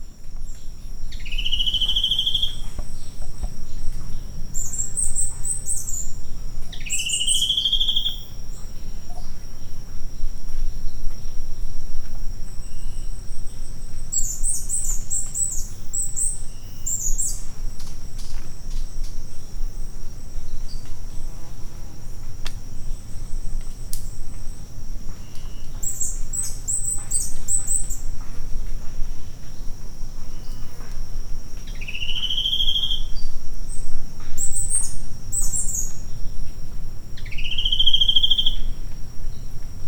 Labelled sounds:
Trilling Gnatwren (Ramphocaenus melanurus)
- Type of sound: song
- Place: Rio Caña, Ngäbe-Buglé, Panama
- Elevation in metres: 0
- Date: 2018-09-30 07:16